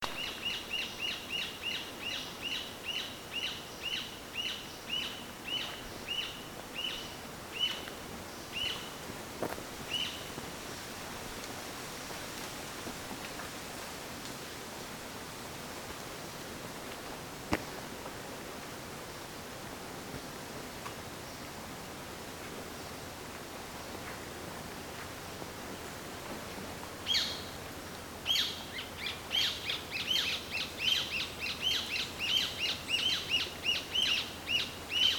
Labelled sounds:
Rufous-tailed Jacamar (Galbula ruficauda)
- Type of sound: call, song
- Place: Tikal National Park, Peten, Guatemala
- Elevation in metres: 300
- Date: 2016-12-18 14:30